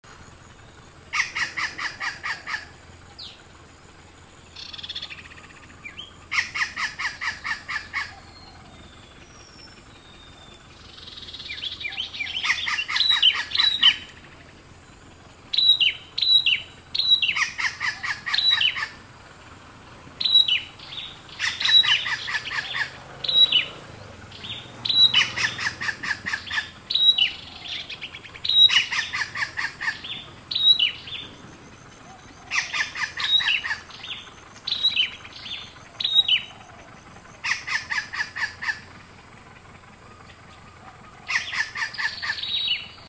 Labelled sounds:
Stork-billed Kingfisher (Pelargopsis capensis)
- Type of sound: song
- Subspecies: malaccensis
- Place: Kinta Wetlands, nr Ipoh, Perak, Malaysia
- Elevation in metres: 20
- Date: 2009-11-23 08:50
- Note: Perched in small tree at edge of pond